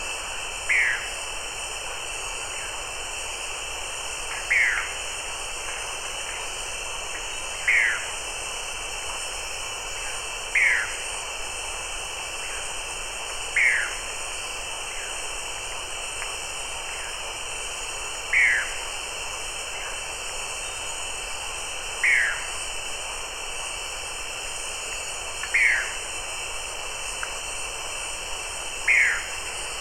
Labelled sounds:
Blackish Nightjar (Nyctipolus nigrescens)
- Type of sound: song
- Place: Alta Floresta area, Mato Grosso, Brazil
- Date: 2005-07-23 17:30
- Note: ID certainty 90%. (Archiv. tape 374 side A track 13 seq. A)